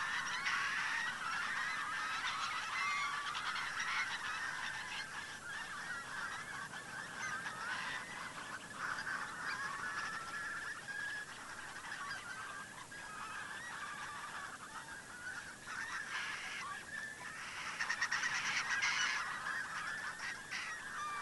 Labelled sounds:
Eurasian Whimbrel (Numenius phaeopus)
- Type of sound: chatter